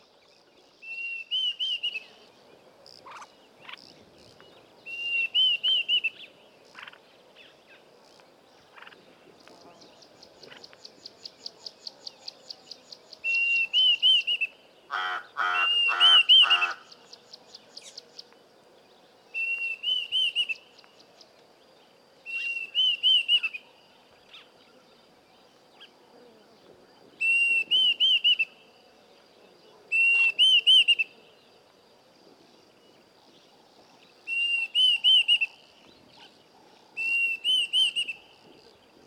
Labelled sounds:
Diederik Cuckoo (Chrysococcyx caprius)
- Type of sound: song
- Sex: male
- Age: adult
- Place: Aberdeen Plain (near Noagashoogte), Sarah Baartman District Municipality, Eastern Cape, South Africa
- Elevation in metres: 460
- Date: 2022-10-09 12:00
- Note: Diederik Cuckoo heard calling from a small Acacia woodland along a drainage line in the southern Karoo